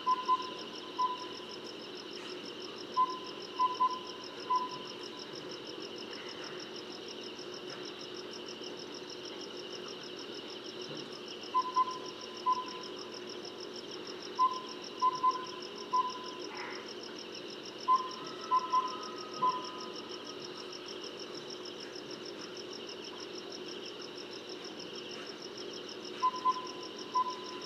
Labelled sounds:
Collared Owlet (Taenioptynx brodiei)
- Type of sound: song